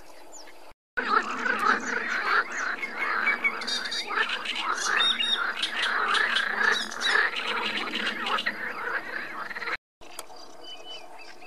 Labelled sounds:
Great Reed Warbler (Acrocephalus arundinaceus)
- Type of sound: song